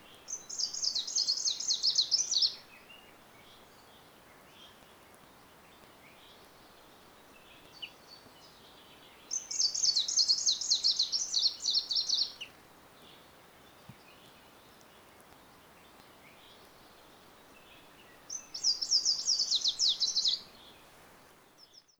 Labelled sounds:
Greenish Warbler (Phylloscopus trochiloides)
- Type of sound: song